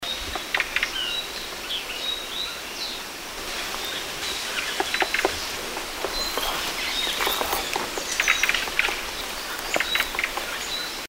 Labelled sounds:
White-browed Bush Robin (Tarsiger indicus)
- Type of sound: call
- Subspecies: indicus
- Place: Yongkola, Bhutan
- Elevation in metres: 1600
- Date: 2012-11-18 10:30
- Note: At the edge of a bamboo stand in thick understory